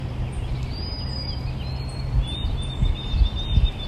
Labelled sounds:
White-throated Sparrow (Zonotrichia albicollis)
- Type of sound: song
- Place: Sadler's Pond - Essex, Ontario, Canada
- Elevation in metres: 190
- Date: 2020-04-23 06:30